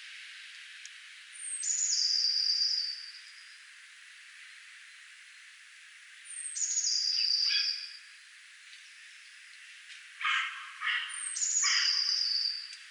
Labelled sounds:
Eurasian Blue Tit (Cyanistes caeruleus)
- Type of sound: song